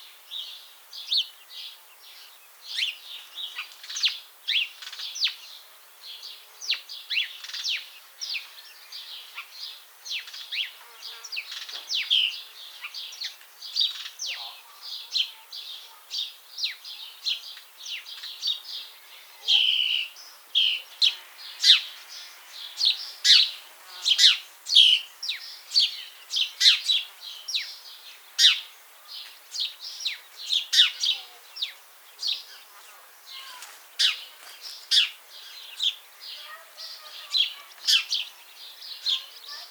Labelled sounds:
House Sparrow (Passer domesticus)
- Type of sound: call